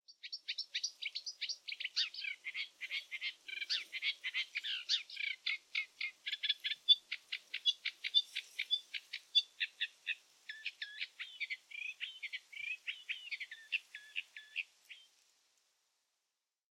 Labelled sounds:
Eurasian Reed Warbler (Acrocephalus scirpaceus)
- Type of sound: song
- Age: adult
- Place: Arrondissement de Fontenay-le-Comte (near Sainte-Radégonde-des-Noyers), Vendée, Pays de la Loire, France
- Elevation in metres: 0
- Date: 2023-04-27 17:31